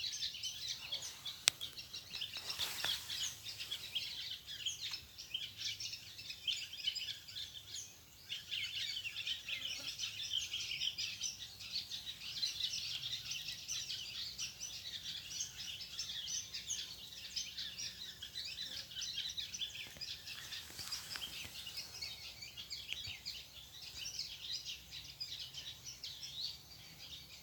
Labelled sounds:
Bar-breasted Honeyeater (Ramsayornis fasciatus)
- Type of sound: song